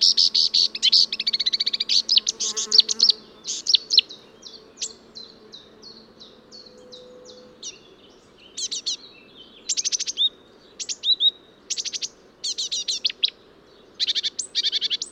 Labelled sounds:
Marsh Warbler (Acrocephalus palustris)
- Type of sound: song